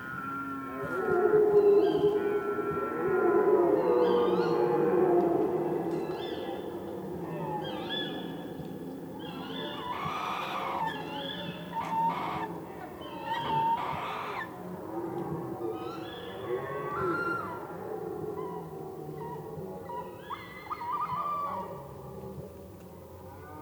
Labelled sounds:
Tawny Owl (Strix aluco)